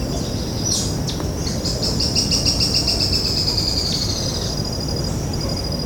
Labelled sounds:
Buff-browed Foliage-gleaner (Syndactyla rufosuperciliata)
- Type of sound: song
- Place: Parque Provincial Araucaria, San Pedro, Misiones, Argentina
- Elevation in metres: 550
- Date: 2019-04-04 08:00